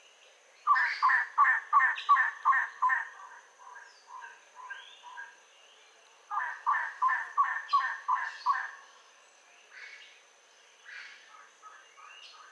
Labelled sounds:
Elegant Trogon (Trogon elegans)
- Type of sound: song